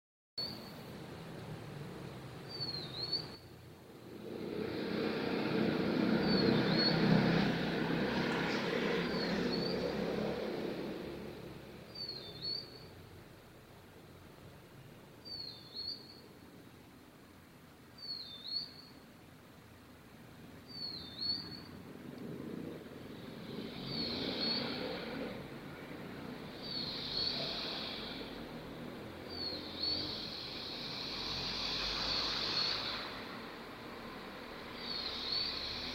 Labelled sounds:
Band-winged Nightjar (Systellura longirostris)
- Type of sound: song
- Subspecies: longirostris
- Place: Vila Isabel, Rio de Janeiro, Brazil
- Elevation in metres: 20
- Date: 2015-07-13 01:00